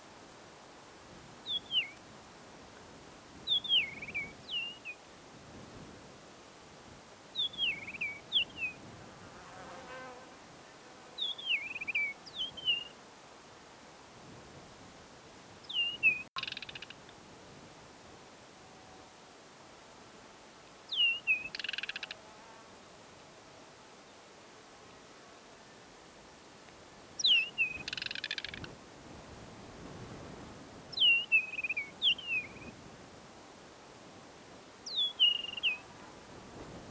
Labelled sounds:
Desert Wheatear (Oenanthe deserti)
- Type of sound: song